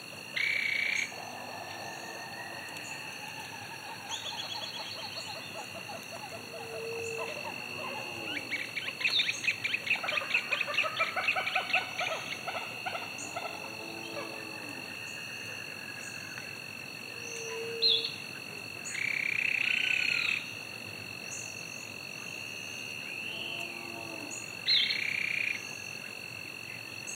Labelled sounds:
Yellow Tyrannulet (Capsiempis flaveola)